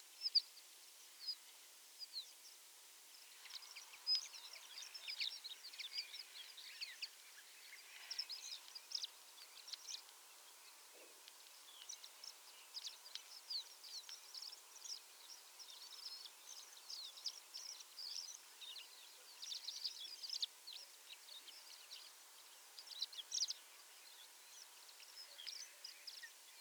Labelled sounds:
Horned Lark (Eremophila alpestris)